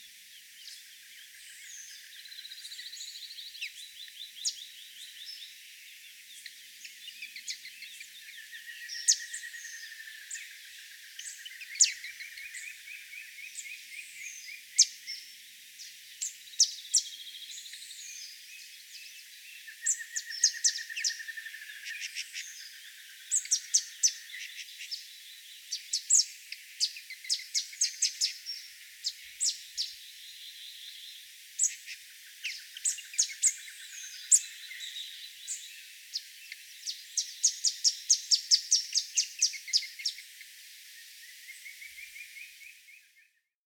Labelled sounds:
Chestnut-capped Warbler (Basileuterus delattrii)